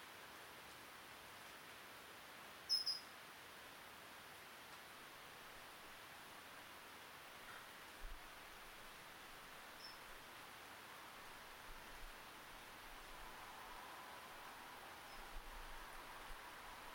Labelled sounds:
Dunnock (Prunella modularis)
- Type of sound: call
- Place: Plévin, Côtes-d'Armor, Bretagne, France
- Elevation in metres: 190
- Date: 2020-08-09 08:00